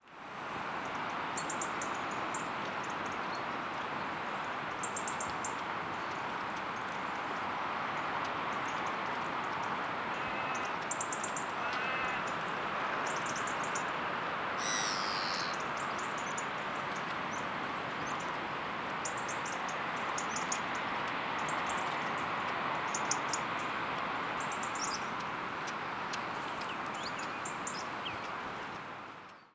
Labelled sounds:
European Robin (Erithacus rubecula)
- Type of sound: call
- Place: Vila Nova de Cacela (near Tavira), Vila Real de Santo António, Faro, Portugal
- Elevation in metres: 0
- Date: 2019-10-27 07:28